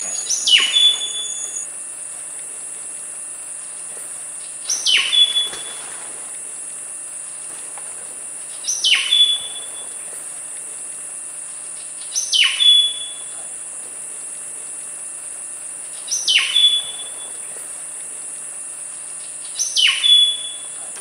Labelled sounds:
White-bellied Thicket Fantail (Rhipidura leucothorax)
- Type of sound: song
- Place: Elevala River, Western Province, Papua New Guinea
- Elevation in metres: 35
- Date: 2008-08-27 15:45